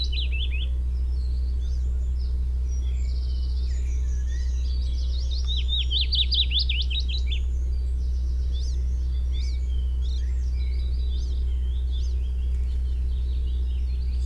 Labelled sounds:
Willow Warbler (Phylloscopus trochilus)
- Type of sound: song
- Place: Whitehouse, Argyll and Bute, Scotland, United Kingdom
- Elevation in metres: 0
- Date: 2018-05-19 05:00